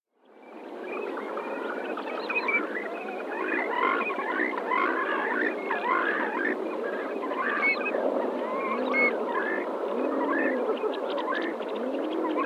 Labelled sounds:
Giant Coot (Fulica gigantea)
- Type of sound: call
- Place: Conococha lake, Ancash, Peru
- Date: 2008-07-27 06:30
- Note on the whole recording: ID certainty 100%. (Archiv. tape 532 side A track 165 seq. A)